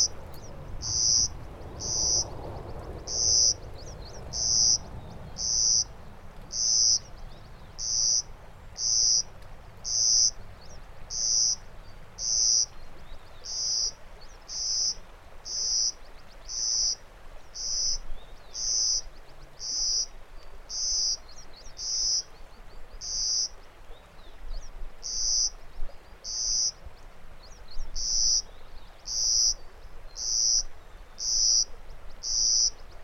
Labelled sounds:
Baikal Bush Warbler (Locustella davidi)
- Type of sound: song